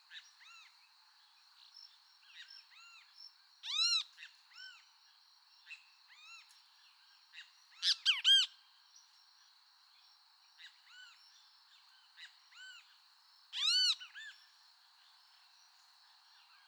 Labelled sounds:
Great Kiskadee (Pitangus sulphuratus)